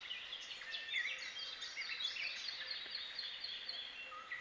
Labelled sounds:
Red-breasted Flycatcher (Ficedula parva)
- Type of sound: song
- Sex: male
- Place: Kilemarskiy rayon, Mari El Republic, Russian Federation
- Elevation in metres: 90
- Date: 2013-05-30 02:30